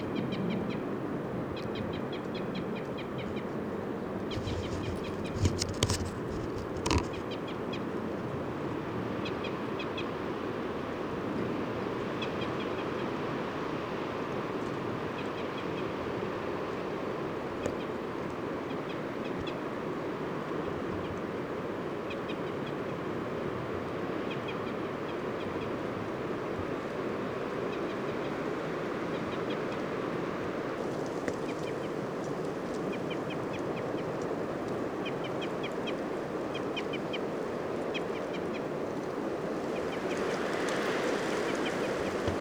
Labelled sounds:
Red Crossbill (Loxia curvirostra)
- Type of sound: call